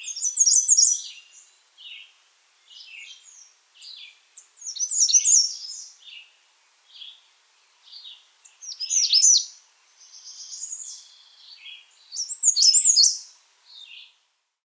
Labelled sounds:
American Redstart (Setophaga ruticilla)
- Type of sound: song